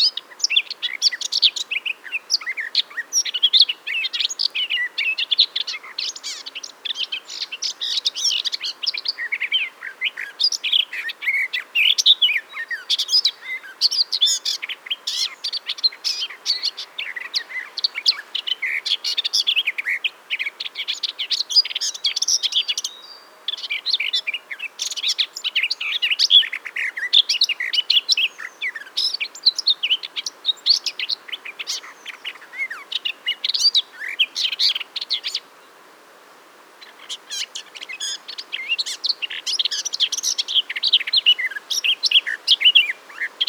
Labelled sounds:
Garden Warbler (Sylvia borin)
- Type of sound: song